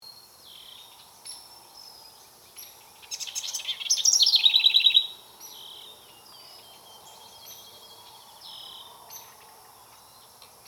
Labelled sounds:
House Wren (Troglodytes aedon)
- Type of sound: song
- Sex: male
- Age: adult
- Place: Tama (near Burlington), Des Moines, Iowa, United States
- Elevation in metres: 220
- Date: 2021-07-27 06:30
- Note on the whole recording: About 5m away on edge of deciduous forest